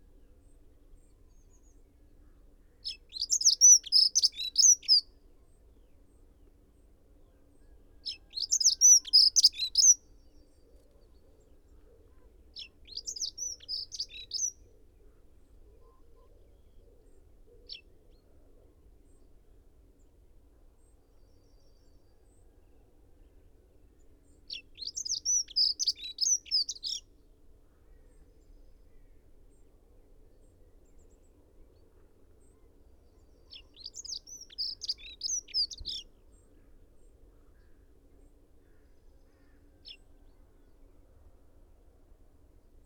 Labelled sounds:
Dunnock (Prunella modularis)
- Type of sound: song